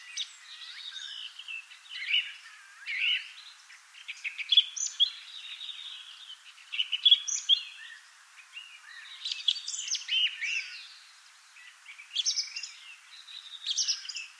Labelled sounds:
Song Thrush (Turdus philomelos)
- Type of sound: song